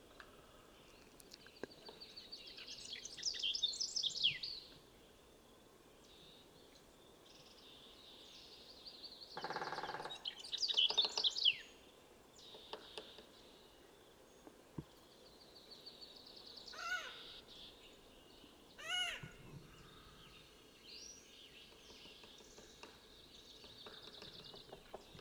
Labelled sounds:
Acorn Woodpecker (Melanerpes formicivorus)